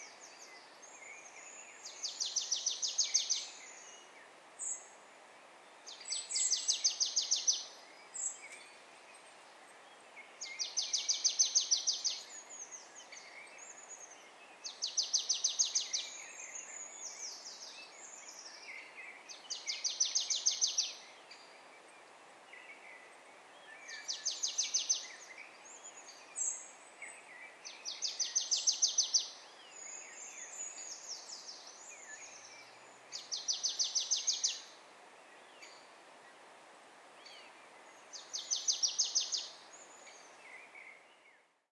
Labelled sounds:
Marsh Tit (Poecile palustris)
- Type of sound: song